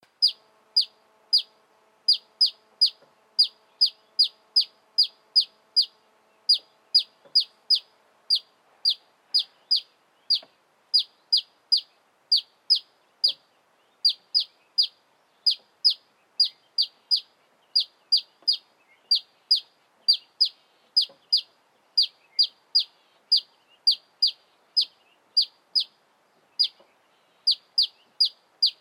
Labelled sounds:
Malachite Sunbird (Nectarinia famosa)
- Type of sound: call, song
- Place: Grahamstown, Western District, Eastern Cape, South Africa
- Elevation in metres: 600
- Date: 2018-07-15 09:00
- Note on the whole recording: A male bird seen calling and singing from the top of an Acacia Karoo tree in the early morning in mid winter